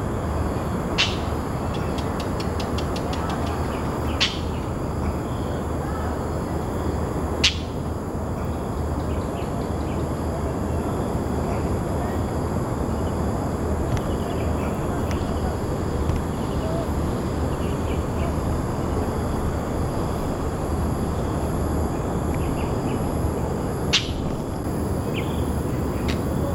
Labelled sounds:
Oriental Dollarbird (Eurystomus orientalis)
- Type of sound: call